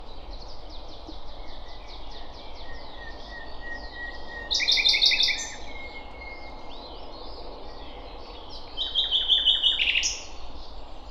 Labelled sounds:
Common Nightingale (Luscinia megarhynchos)
- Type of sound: song
- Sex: male
- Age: adult
- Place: Kvarnbo, Uppsala, Uppsala län, Sweden
- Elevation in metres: 30
- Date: 2021-05-22 06:30